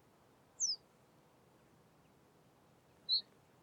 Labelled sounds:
Common Reed Bunting (Emberiza schoeniclus)
- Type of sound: flight call
- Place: Bornem, Antwerpen, Vlaanderen, Belgium
- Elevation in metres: 0
- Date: 2017-10-31 08:00